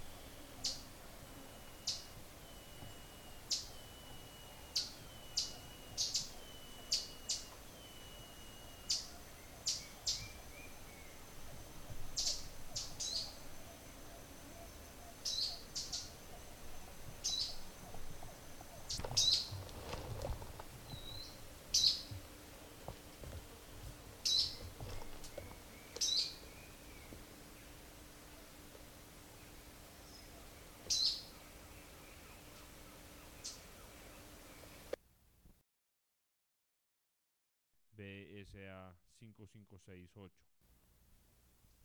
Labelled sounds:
Black-throated Antbird (Myrmophylax atrothorax)